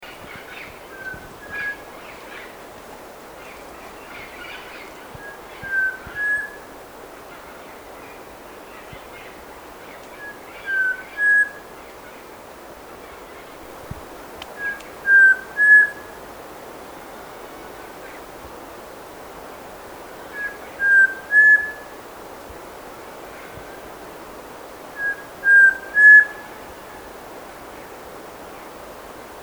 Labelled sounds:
Rusty-tinged Antpitta (Grallaria przewalskii)
- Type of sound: song
- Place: El Jardin, Peru
- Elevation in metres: 2900
- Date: 2016-10-03 16:00